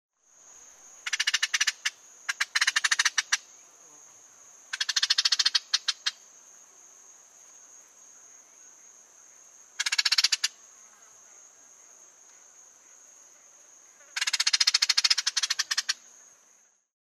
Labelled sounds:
Buff-breasted Wren (Cantorchilus leucotis)
- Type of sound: call
- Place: Matraca trail, Inirida, Guainia, Colombia
- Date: 2021-11-20 15:30